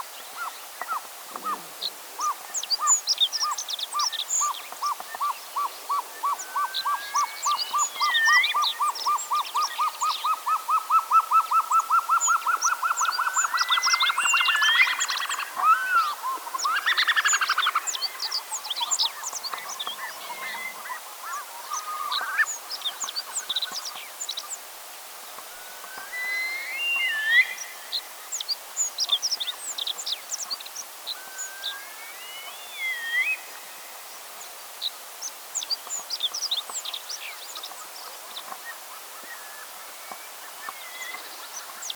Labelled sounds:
Altai Snowcock (Tetraogallus altaicus)